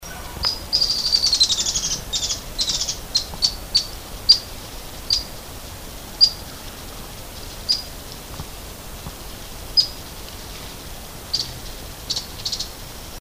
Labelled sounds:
White-vented Plumeleteer (Chalybura buffonii)
- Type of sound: song
- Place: El Blanquito, Parque Nacional Yacambú, Lara, Venezuela
- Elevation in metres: 1600
- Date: 2016-11-13 09:06
- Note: Selva nublada. Celoso de arbustos florados. Perchaba en un solo sitio fijo